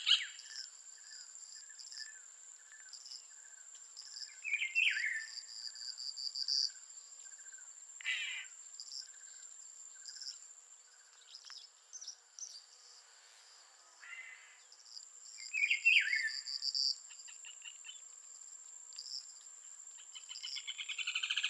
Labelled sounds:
Rufous-browed Peppershrike (Cyclarhis gujanensis)
- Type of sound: song